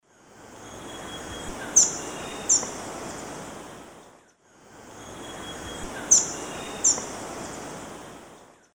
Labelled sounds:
Vermilion Tanager (Calochaetes coccineus)
- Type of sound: call, calls in flight
- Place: Napo: Volcán Sumaco, Ecuador
- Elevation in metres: 1700